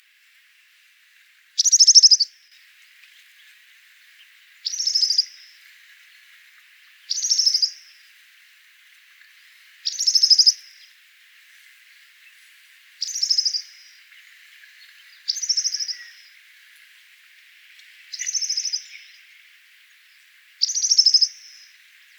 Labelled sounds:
European Serin (Serinus serinus)
- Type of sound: call, song
- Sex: male
- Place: Cala Moresca, Monte Argentario, Grosseto, Italy
- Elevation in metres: 150
- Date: 2011-04-20 16:00